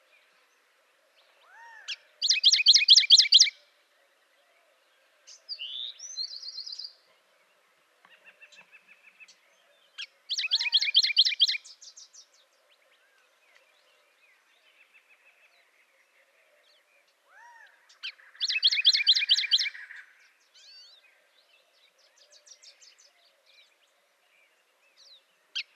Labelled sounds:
Canyon Towhee (Melozone fusca)
- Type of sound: song